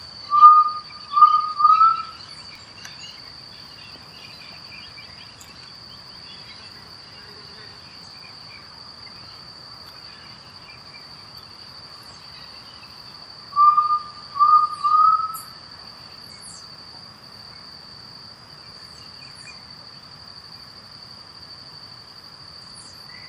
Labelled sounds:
Undulated Tinamou (Crypturellus undulatus)
- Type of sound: song
- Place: Setor Samambaia, mata seca, perto da UFG-Agronomia, Goiânia-Goiás, Brazil
- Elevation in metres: 750
- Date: 2019-12-17 7:04